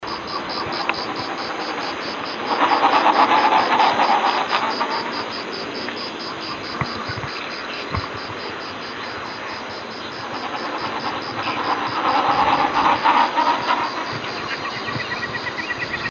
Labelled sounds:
Madagascar Snipe (Gallinago macrodactyla)
- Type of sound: call
- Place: Anjozorobe, Mananara Lodge, Madagascar
- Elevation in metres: 1300
- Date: 2012-11-16